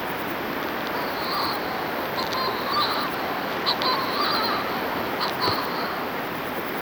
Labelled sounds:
Manx Shearwater (Puffinus puffinus)
- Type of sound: nocturnal flight call
- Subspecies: puffinus
- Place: Ouessant, Finistère, Bretagne, France
- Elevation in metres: 20
- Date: 2020-08-18 00:00